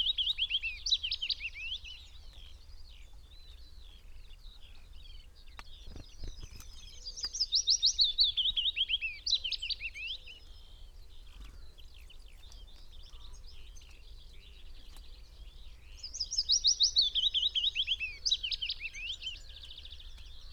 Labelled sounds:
Willow Warbler (Phylloscopus trochilus)
- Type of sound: song